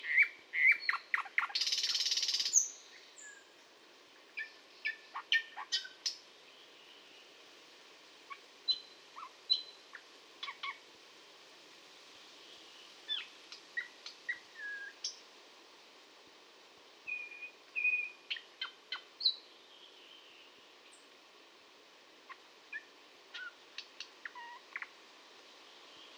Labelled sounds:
Thrush Nightingale (Luscinia luscinia)
- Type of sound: song
- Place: Tähtvere Parish, Tartu maakond, Estonia
- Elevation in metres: 30
- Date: 2020-07-05 21:00